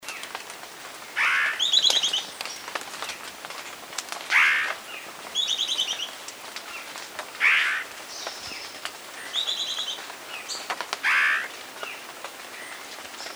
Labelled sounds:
Plain Antvireo (Dysithamnus mentalis)
- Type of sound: call
- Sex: male
- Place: Ubatuba, SP. Folha Seca, Brazil
- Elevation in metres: 10
- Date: 1997-05-31 07:50
- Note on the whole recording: waterlogged humid forest - male, 2m above ground in understory